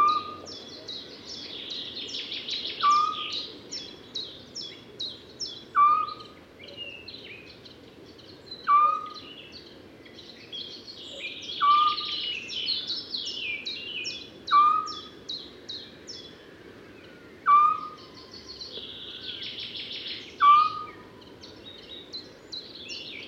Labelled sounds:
Eurasian Scops Owl (Otus scops)
- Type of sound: song